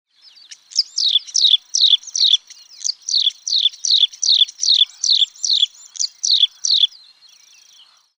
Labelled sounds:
Churring Cisticola (Cisticola njombe)
- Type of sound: song
- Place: Plains around Chelinda, Nyika NP, Malawi
- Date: 2017-12-11 05:00